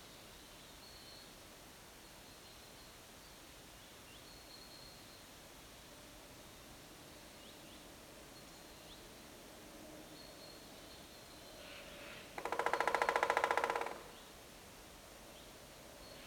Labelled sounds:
Eurasian Three-toed Woodpecker (Picoides tridactylus)
- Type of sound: drumming